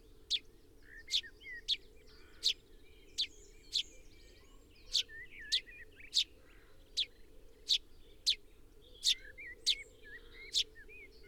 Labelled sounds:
Eurasian Tree Sparrow (Passer montanus)
- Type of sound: call